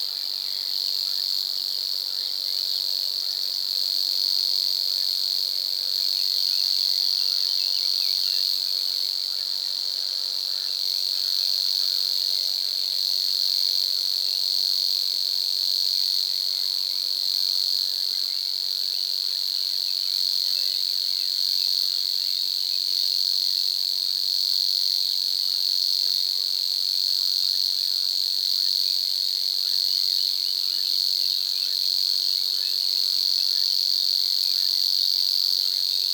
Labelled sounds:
Savi's Warbler (Locustella luscinioides)